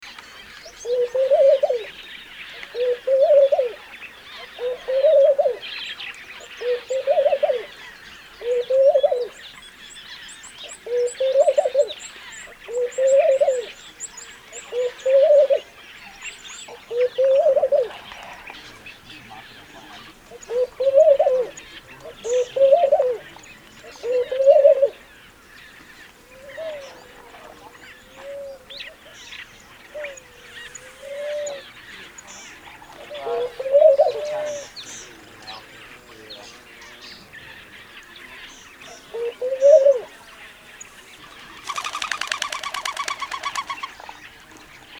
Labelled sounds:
Laughing Dove (Spilopelia senegalensis)
- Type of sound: song, wing noise
- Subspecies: senegalensis
- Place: Jemma Valley, Ethiopia
- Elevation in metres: 1500
- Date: 2014-12-20 07:00
- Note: natural vocalization; song from a bird on the ground in a small tilled field surrounded by boulders and a small cliff, followed by wing noise at the end of the cut as it flushed